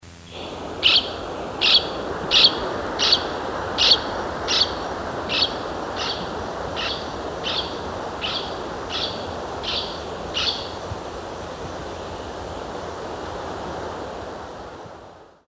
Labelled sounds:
Blue-headed Parrot (Pionus menstruus)
- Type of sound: flight call
- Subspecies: menstruus
- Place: Morona-Santiago: e-slope Cord. de Cutucú: Unnsuants, Ecuador
- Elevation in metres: 520
- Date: 2002-02-02 10:30